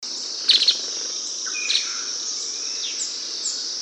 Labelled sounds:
Streaked Spiderhunter (Arachnothera magna)
- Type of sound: call
- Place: Yongkala side-valley, Bhutan
- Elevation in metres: 1500
- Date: 2019-11-15 07:19
- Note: Too much noise surrounding the bird